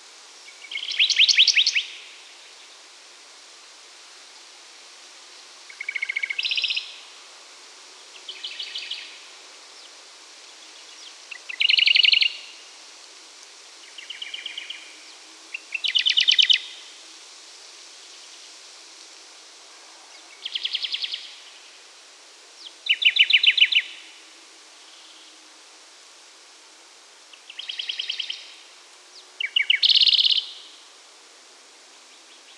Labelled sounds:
Radde's Warbler (Phylloscopus schwarzi)
- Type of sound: song